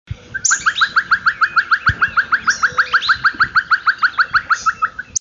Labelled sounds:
Pacific Pygmy Owl (Glaucidium peruanum)
- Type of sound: song
- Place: Parque Nacional Cerros de Amotape - Tumbes, Peru
- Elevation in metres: 200
- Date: 2007-01-02 6:00